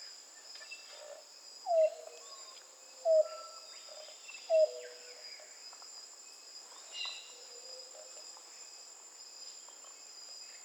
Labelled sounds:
Amazonian Antpitta (Hylopezus berlepschi)
- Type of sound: song